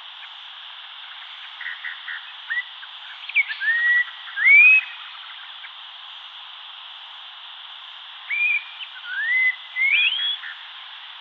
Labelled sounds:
Tanzanian Illadopsis (Illadopsis distans)